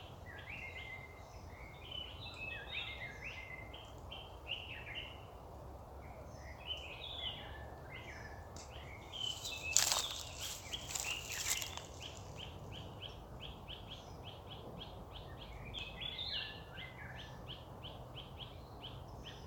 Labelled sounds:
Rüppell's Robin-Chat (Cossypha semirufa)
- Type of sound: song